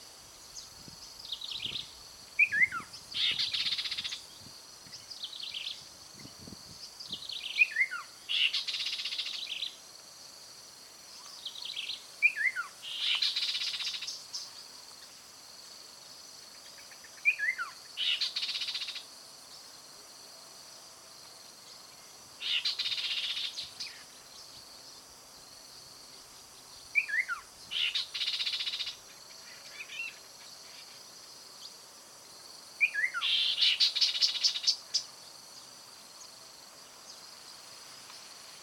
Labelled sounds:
Chestnut-capped Babbler (Timalia pileata)
- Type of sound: call, song
- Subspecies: dictator
- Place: Tambon Bang Kacha, Amphoe Mueang Chanthaburi, Chang Wat Chanthaburi, Thailand
- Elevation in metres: 0
- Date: 2019-08-18 10:12